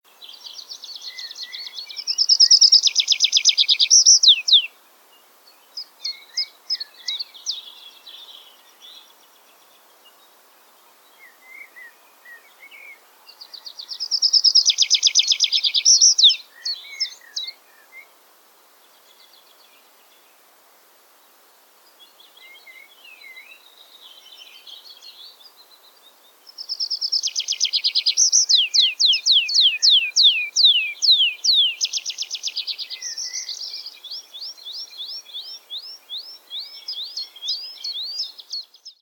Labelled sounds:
Tree Pipit (Anthus trivialis)
- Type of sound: song
- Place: Tessenderlo Heggenbossenweg (near Tessenderlo), Limburg, Vlaanderen, Belgium
- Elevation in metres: 20
- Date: 2017-04-22 09:40